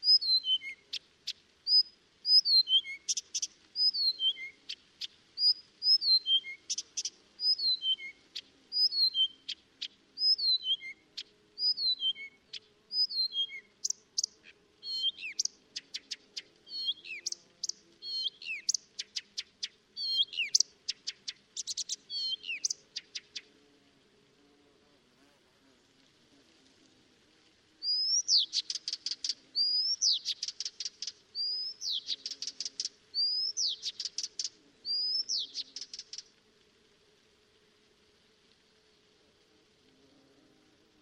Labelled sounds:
Blyth's Reed Warbler (Acrocephalus dumetorum)
- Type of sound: song